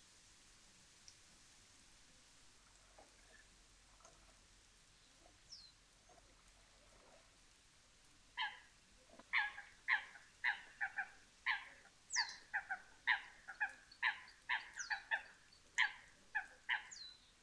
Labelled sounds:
Eurasian Coot (Fulica atra)
- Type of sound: call